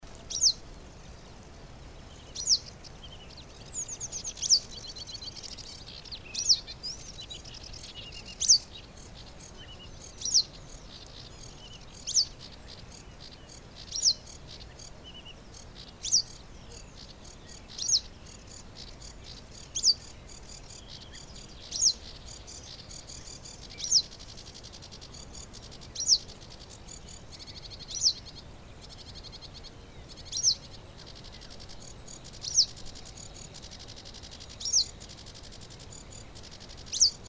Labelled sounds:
Western Yellow Wagtail (Motacilla flava)
- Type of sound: call
- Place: Hont, Balassagyarmati, Nógrád County, Hungary
- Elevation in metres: 120
- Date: 2016-06-11 08:00
- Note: The recording was not modified. The bird was calling in a marsh